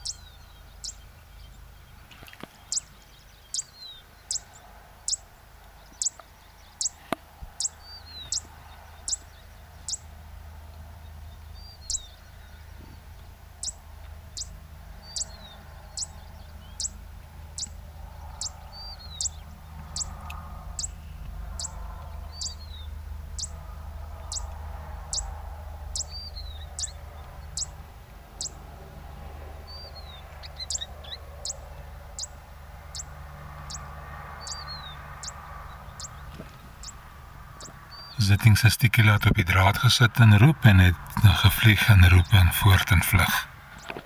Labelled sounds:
Zitting Cisticola (Cisticola juncidis)